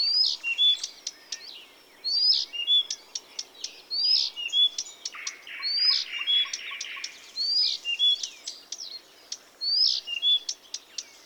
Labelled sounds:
Blyth's Reed Warbler (Acrocephalus dumetorum)